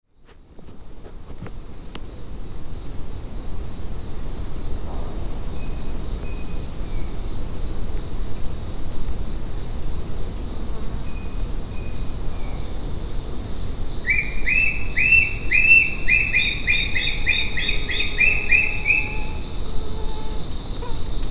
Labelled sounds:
Black Hawk-Eagle (Spizaetus tyrannus)
- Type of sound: call
- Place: Cimitarra, Santander, Colombia
- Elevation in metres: 110
- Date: 2020-08-27 12:00